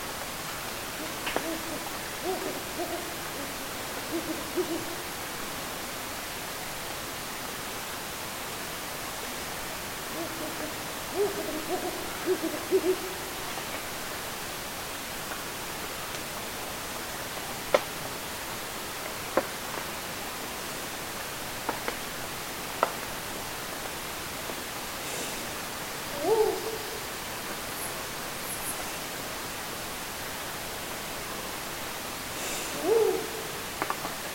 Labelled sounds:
African Wood Owl (Strix woodfordii)
- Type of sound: call